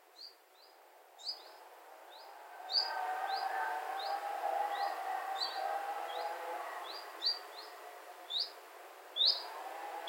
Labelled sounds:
Common Chiffchaff (Phylloscopus collybita)
- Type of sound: call